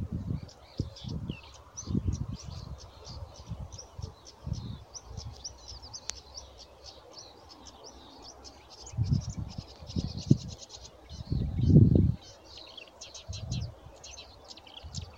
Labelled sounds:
Marsh Warbler (Acrocephalus palustris)
- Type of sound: song